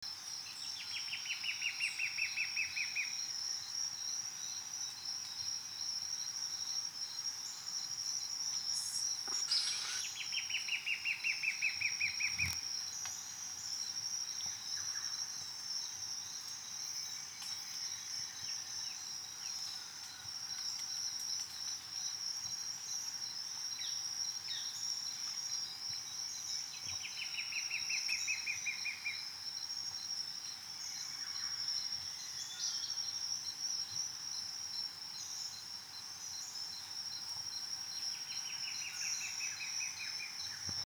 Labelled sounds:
White-flanked Antwren (Myrmotherula axillaris)
- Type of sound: song
- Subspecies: axillaris
- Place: Açailândia, Açailândia, Maranhão, Brazil
- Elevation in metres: 240
- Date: 2019-02-15 05:30
- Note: FCF 2627